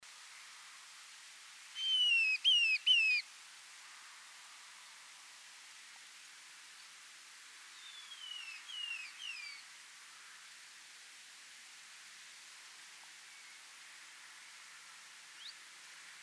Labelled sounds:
Fulvous Babbler (Argya fulva)
- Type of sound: call, song
- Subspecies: maroccana
- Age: adult
- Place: Damia, Province d'Errachidia, Drâa-Tafilalet, Morocco
- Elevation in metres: 850
- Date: 2022-10-12 12:04
- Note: Group of five in vegetation along a lightly vegetated valley with water